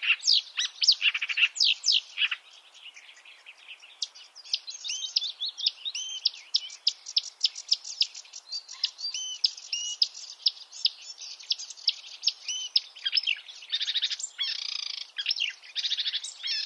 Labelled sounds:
Marsh Warbler (Acrocephalus palustris)
- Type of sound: song